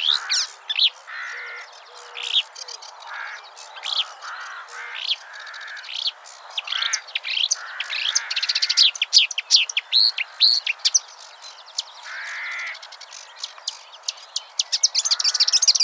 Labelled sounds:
Marsh Warbler (Acrocephalus palustris)
- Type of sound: song